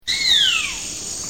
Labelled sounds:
Crane Hawk (Geranospiza caerulescens)
- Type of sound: call
- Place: Behind the aserraderos, Riberalta, Beni, Bolivia
- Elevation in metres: 135
- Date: 1995-06-15 18:10